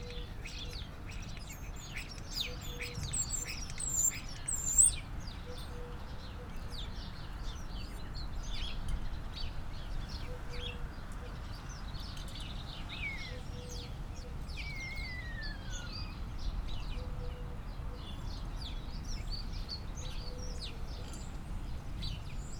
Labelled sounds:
Common Starling (Sturnus vulgaris)